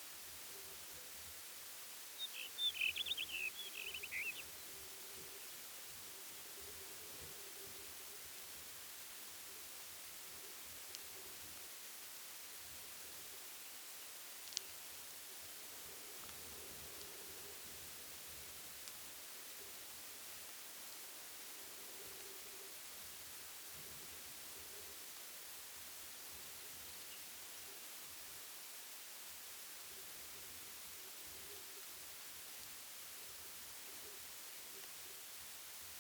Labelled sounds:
Common Rock Thrush (Monticola saxatilis)